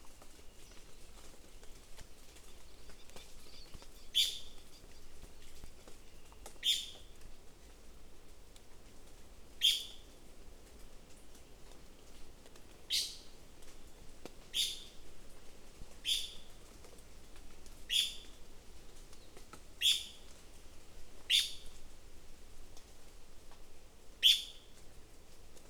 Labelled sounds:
Pale-browed Treehunter (Cichlocolaptes leucophrus)
- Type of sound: song